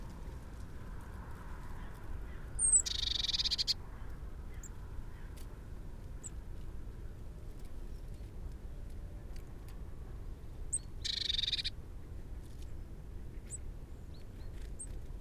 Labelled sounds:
Eurasian Blue Tit (Cyanistes caeruleus)
- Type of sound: call
- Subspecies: obscurus
- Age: adult
- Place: Ryedale District (near Helperthorpe), North Yorkshire, England, United Kingdom
- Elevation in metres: 80
- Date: 2022-01-05 08:51
- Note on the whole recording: Blue tit call ... not edited ... background noise ... upto three birds